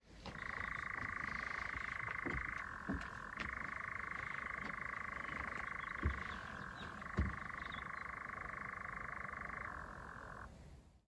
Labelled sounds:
European Nightjar (Caprimulgus europaeus)
- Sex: male
- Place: Vågseidet, Alver, Vestland, Norway
- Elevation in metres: 30
- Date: 2023-06-16 00:16
- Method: in the hand
- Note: Natteravnen satt på tomta vår ,midt på natta og lagde sterke borrelyder. Lyder den lager med stjerten tror jeg.,Den kom flere dager